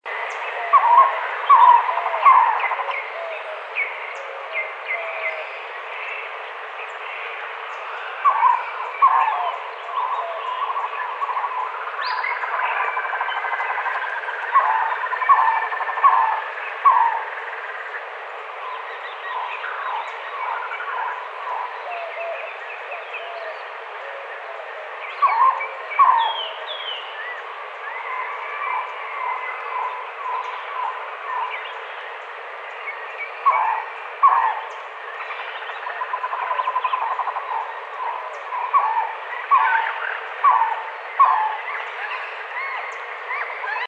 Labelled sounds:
Cuban Trogon (Priotelus temnurus)
- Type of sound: song
- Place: Finca La Belen, Camaguey, Cuba
- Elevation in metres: 120
- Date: 2011-04-07 10:00